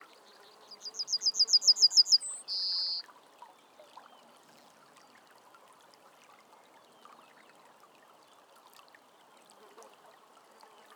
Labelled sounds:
Pine Bunting (Emberiza leucocephalos)
- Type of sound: song
- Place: Tunkinsky District, Buryatiya Republits, Russian Federation
- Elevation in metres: 900
- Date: 2019-06-13 17:30